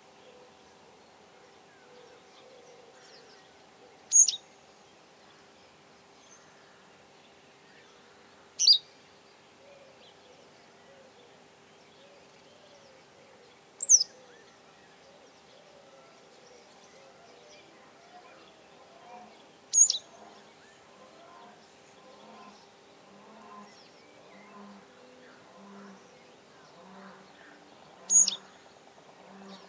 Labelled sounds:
Western Yellow Wagtail (Motacilla flava)
- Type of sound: call